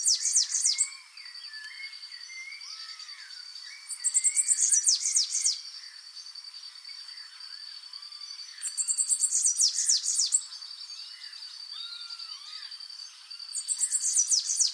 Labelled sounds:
Bananaquit (Coereba flaveola)
- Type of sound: song